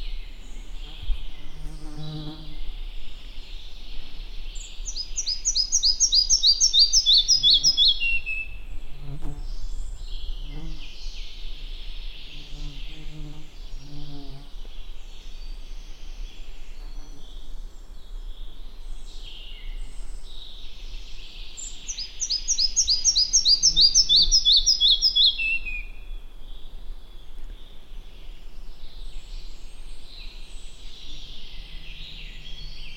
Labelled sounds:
Red-breasted Flycatcher (Ficedula parva)
- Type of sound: song